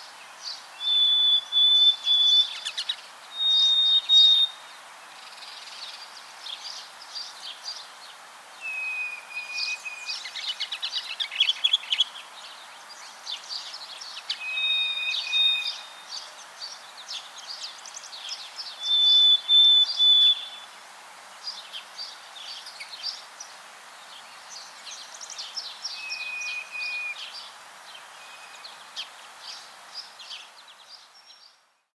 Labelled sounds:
Harris's Sparrow (Zonotrichia querula)